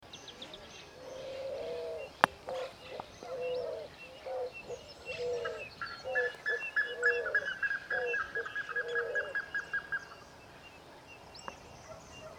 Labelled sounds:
Spot-winged Pigeon (Patagioenas maculosa)
- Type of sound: song
- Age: adult
- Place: Bagé, State of Rio Grande do Sul, Brazil
- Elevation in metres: 240
- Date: 2019-11-23 16:00